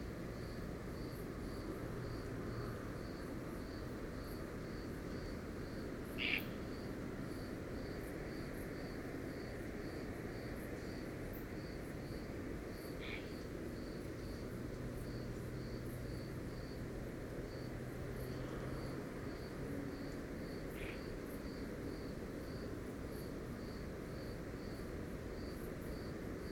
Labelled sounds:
Purple Heron (Ardea purpurea)
- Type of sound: nocturnal flight call